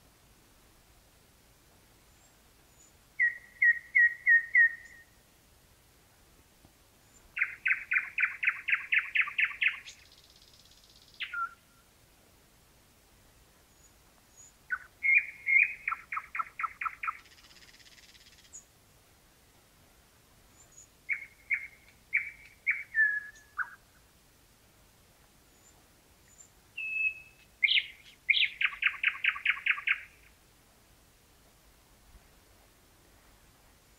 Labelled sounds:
Thrush Nightingale (Luscinia luscinia)
- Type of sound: song